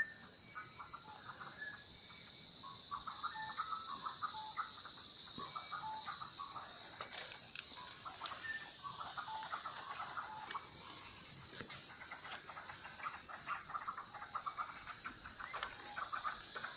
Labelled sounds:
Song Wren (Cyphorhinus phaeocephalus)